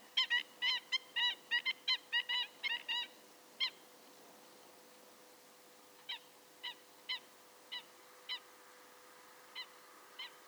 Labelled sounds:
Black-winged Stilt (Himantopus himantopus)
- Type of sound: nocturnal flight call